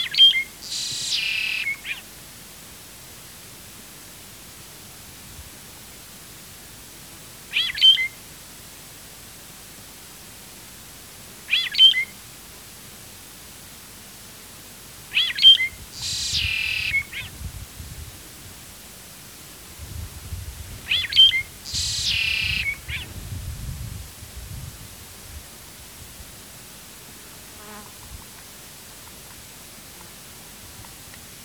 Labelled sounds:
Mourning Sierra Finch (Rhopospina fruticeti)
- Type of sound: song